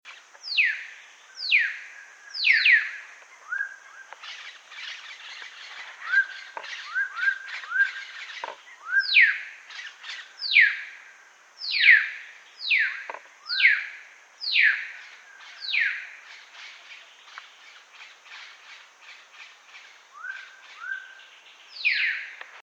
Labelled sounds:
Van Dam's Vanga (Xenopirostris damii)
- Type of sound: call
- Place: Ampijoroa Station, Ankarafonsika NP, Mahajanga Prov., Madagascar
- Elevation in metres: 166
- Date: 2010-11-22 7:15